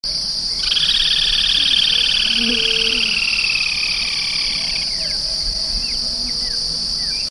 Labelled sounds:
Rufous-faced Crake (Laterallus xenopterus)
- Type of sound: song
- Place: Aguará Ñu, Canindeyú, Paraguay
- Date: 1997-08-14